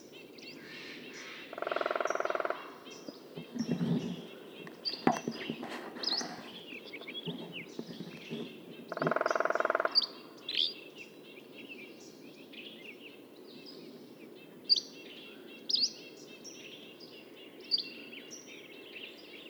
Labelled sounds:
American Dusky Flycatcher (Empidonax oberholseri)
- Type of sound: song